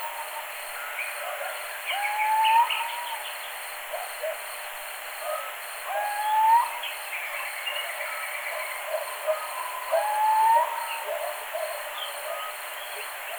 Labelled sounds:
Little Owl (Athene noctua)